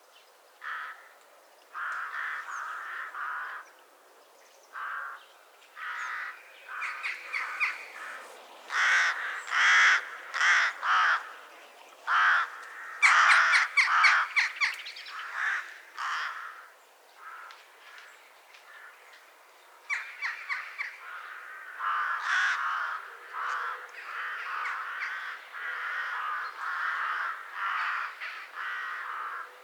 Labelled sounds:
Rook (Corvus frugilegus)
- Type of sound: call
- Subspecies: frugilegus
- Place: Leipzig, Sachsen, Germany
- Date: 2007-10-31